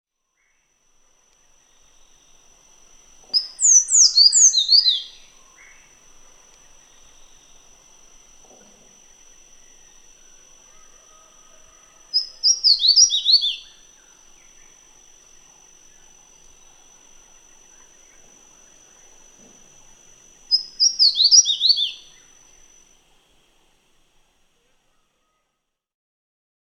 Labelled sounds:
Limestone Leaf Warbler (Phylloscopus calciatilis)
- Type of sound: song
- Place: Ba Be, Vietnam
- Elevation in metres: 150